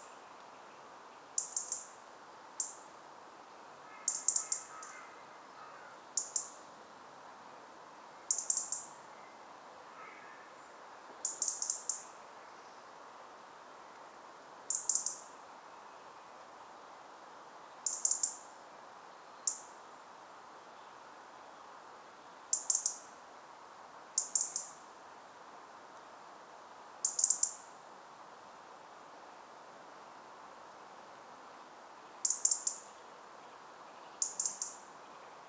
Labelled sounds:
European Robin (Erithacus rubecula)
- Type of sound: call